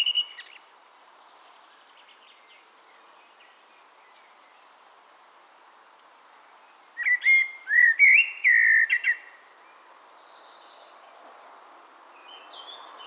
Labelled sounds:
Common Blackbird (Turdus merula)
- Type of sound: song